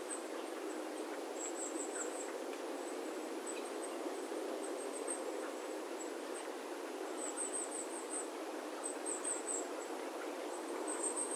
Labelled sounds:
Goldcrest (Regulus regulus)
- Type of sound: call